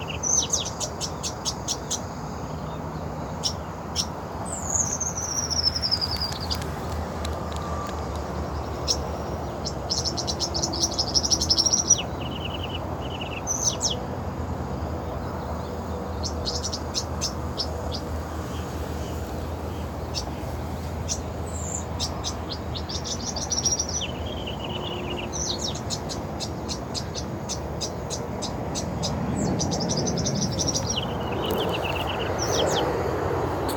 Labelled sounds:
Tawny Grassbird (Cincloramphus timoriensis)
- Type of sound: song